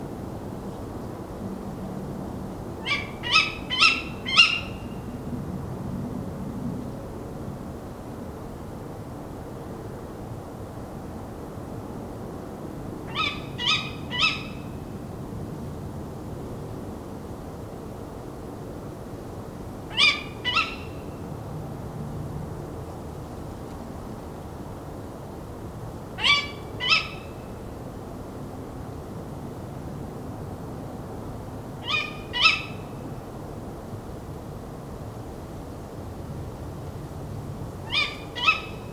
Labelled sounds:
Tawny Owl (Strix aluco)
- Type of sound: call
- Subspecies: sylvatica
- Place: Great Britain (near Shirley), West Midlands, England, United Kingdom
- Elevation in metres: 130
- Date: 2021-08-26 05:00
- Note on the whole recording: No modifications made to recording made in a suburban garden close to breeding territory